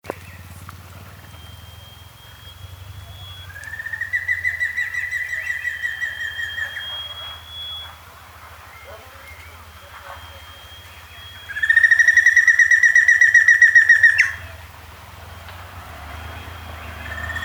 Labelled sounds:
Giant Antshrike (Batara cinerea)
- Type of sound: song
- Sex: male
- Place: Pico da Caledônia, Nova Friburgo, RJ, Brazil
- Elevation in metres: 1800
- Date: 2017-09-07 10:30
- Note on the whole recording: Two birds countersinging, the near bird about 40ft away